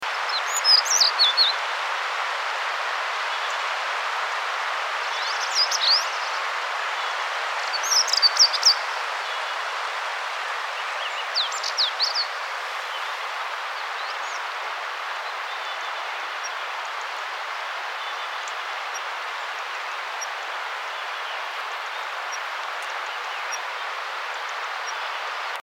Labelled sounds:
Hodgson's Redstart (Phoenicurus hodgsoni)
- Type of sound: flight call, song
- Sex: male
- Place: Baxi Forest, nr RuoErGai, Sichuan, China
- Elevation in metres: 3500
- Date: 2013-06-03 07:22
- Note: This male was making song flights from a pine tree top